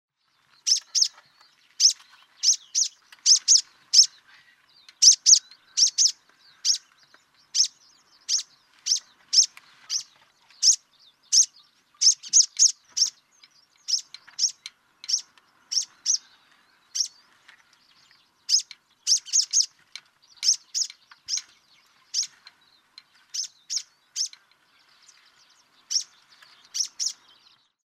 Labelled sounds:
Ashy Cisticola (Cisticola cinereolus)
- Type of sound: call
- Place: Engikaret Lark plains, Arusha, Tanzania
- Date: 2019-10-30 10:00